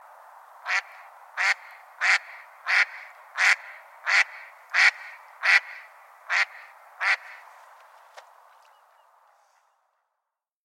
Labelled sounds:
Mallard (Anas platyrhynchos)
- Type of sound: call
- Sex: male
- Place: Cudrefin, Broye-Vully, Vaud, Switzerland
- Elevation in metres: 440
- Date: 2016-12-30 08:55